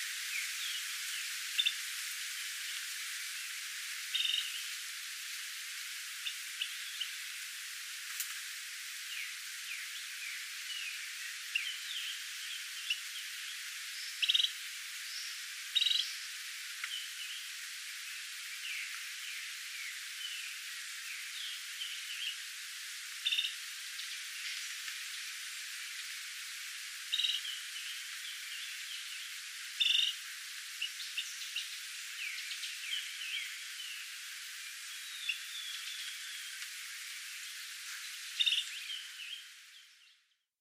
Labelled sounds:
Eared Pygmy Tyrant (Myiornis auricularis)
- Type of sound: call